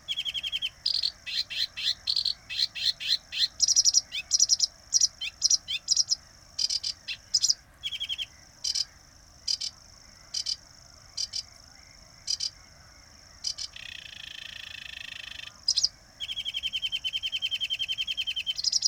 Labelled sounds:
Sedge Warbler (Acrocephalus schoenobaenus)
- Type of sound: song